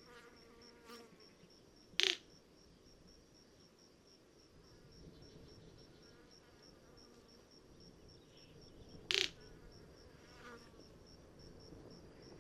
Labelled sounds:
Greater Roadrunner (Geococcyx californianus)
- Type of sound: bill rattle